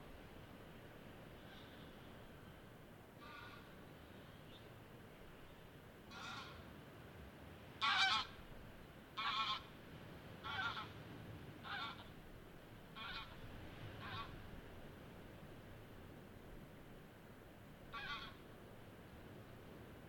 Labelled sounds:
Greylag Goose (Anser anser)
- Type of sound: flight call
- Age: adult
- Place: Kinloch, Isle of Rum, Scotland, United Kingdom
- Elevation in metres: 10
- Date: 2021-03-31 20:53